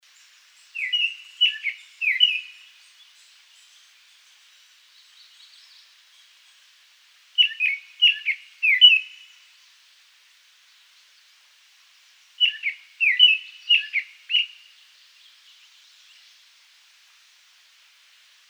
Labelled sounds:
American Robin (Turdus migratorius)
- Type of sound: song
- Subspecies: migratorius
- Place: Luyben Mainline Access Road, Liard Highway, British Columbia, Canada
- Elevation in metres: 500
- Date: 2014-06-15 11:06
- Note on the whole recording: individual No 3 recorded today at this location